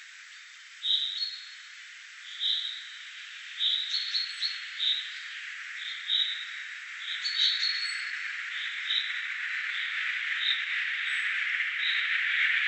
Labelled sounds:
Common Chaffinch (Fringilla coelebs)